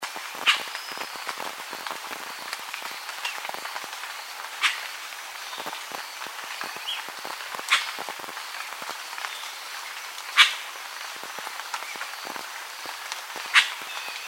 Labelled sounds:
Pale-winged Trumpeter (Psophia leucoptera)
- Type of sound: alarm call
- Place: Amazonia Lodge, Alto Madre de Dios, Peru
- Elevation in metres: 700
- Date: 2003-05-27 06:30
- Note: Microphone got wet!